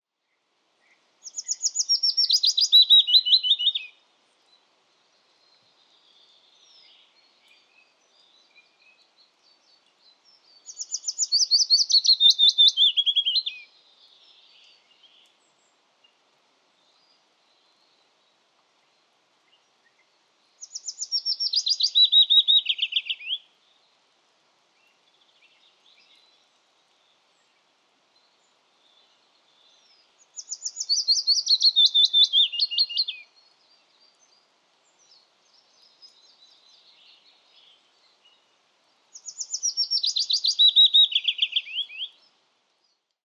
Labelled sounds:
Willow Warbler (Phylloscopus trochilus)
- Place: Bådahällan, Umeå Municipality, Västerbotten County, Sweden
- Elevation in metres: 0
- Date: 2023-05-17 09:00